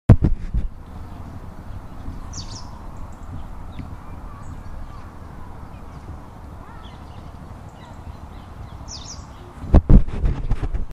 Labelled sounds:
White Wagtail (Motacilla alba)
- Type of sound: call
- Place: parque del alamillo, sevilla, andalucía, Spain
- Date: 2014-11-10